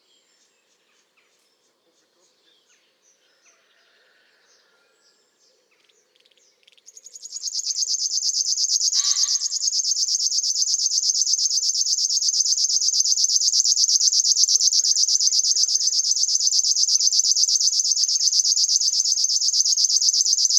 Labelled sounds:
River Warbler (Locustella fluviatilis)
- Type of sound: song